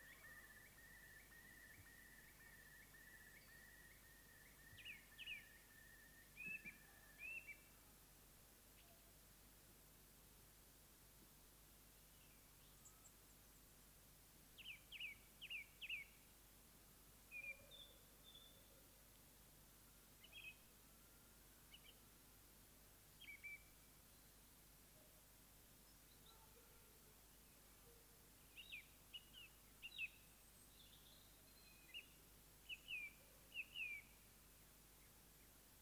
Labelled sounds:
Song Thrush (Turdus philomelos)
- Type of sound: song